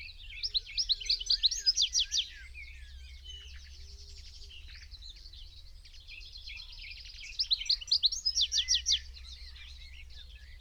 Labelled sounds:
European Goldfinch (Carduelis carduelis)
- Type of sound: song